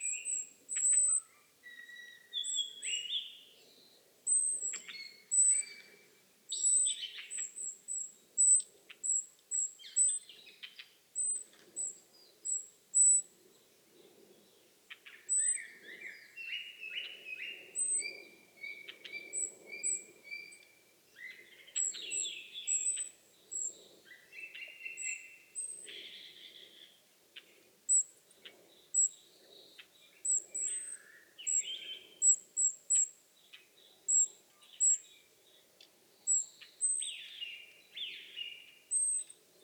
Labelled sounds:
Goldcrest (Regulus regulus)
- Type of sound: call